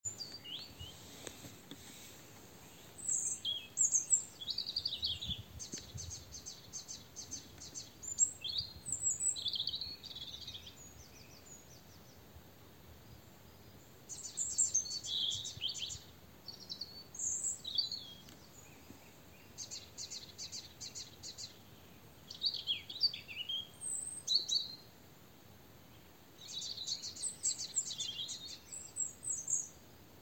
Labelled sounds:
European Robin (Erithacus rubecula)
- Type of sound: song
- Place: Soto del Real - Reserva de la biosfera Cuencas altas de los ríos Manzanares, Lozoya y Guadarrama, Spain
- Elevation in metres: 1000
- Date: 2020-03-07 17:28